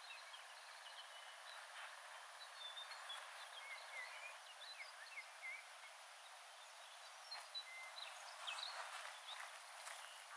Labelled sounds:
European Nightjar (Caprimulgus europaeus)